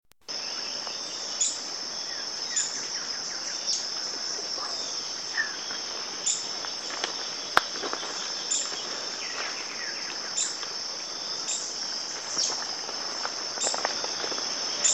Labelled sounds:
Napo Sabrewing (Campylopterus villaviscensio)
- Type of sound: song
- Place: Wildsumaco, 5km NW Guagua Sumaco, Napo, Ecuador
- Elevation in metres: 1200
- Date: 2010-03-08 8:55